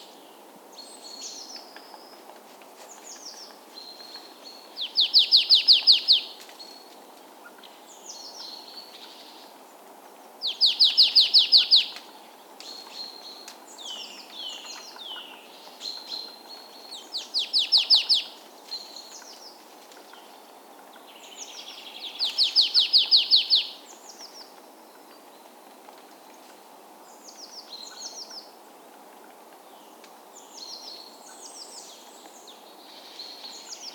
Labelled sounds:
Marsh Tit (Poecile palustris)
- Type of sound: song